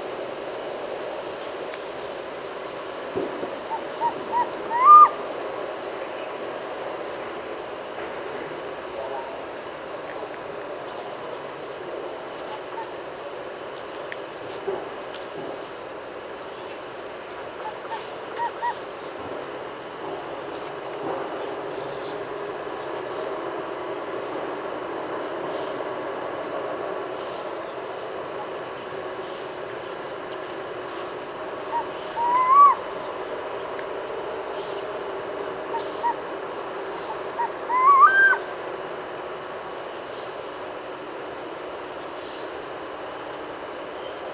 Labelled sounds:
Crested Serpent Eagle (Spilornis cheela)
- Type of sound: call
- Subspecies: hoya
- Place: Botany Garden of Endemic Species Research Institude, Jiji Township, Nantou County, Taiwan Province, Taiwan
- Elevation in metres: 260
- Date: 2018-03-16 08:04
- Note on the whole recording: Telinga Stereo MK2 with Tascam DR-100MKIII This bird is a captive individual losing one side of wings. In this recording it delivers very soft calls. ~5m far from microphone